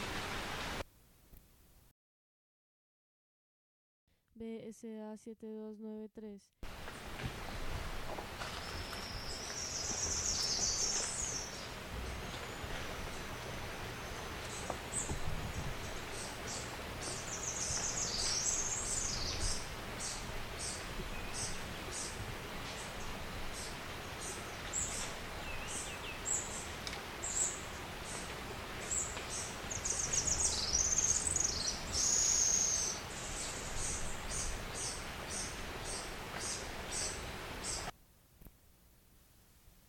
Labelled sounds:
Three-striped Warbler (Basileuterus tristriatus)